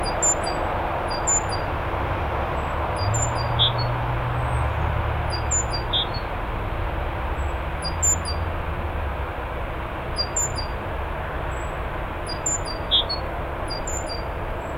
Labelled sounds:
Great Tit (Parus major)
- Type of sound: song
- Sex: male
- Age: adult
- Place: Haagse Bos O, Den Haag, ZH, Netherlands
- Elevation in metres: 20
- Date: 2020-02-25 12:00